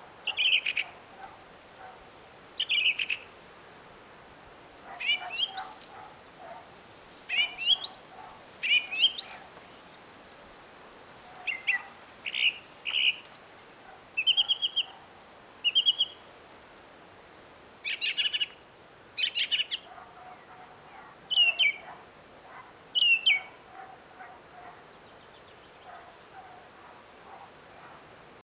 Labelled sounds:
Song Thrush (Turdus philomelos)
- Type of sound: song